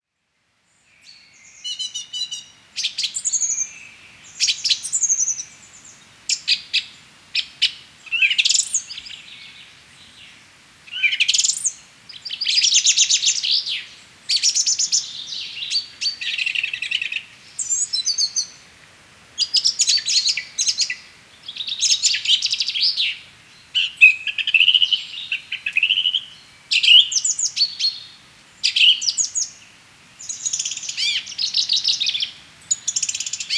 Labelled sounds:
Song Thrush (Turdus philomelos)
- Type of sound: song
- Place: Teignbridge District (near Bovey Tracey), Devon, England, United Kingdom
- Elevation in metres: 280
- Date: 2017-02-19 11:00